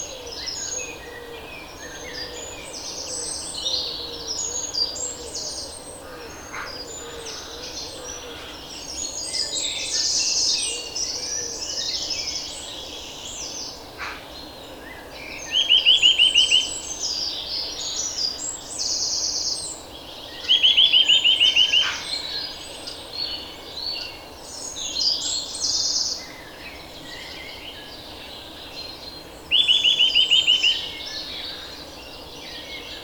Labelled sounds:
Eurasian Nuthatch (Sitta europaea)
- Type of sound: call